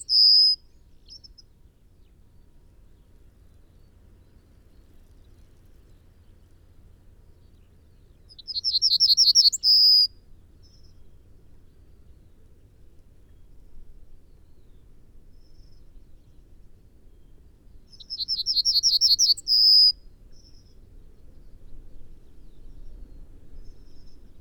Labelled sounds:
Yellowhammer (Emberiza citrinella)
- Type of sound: song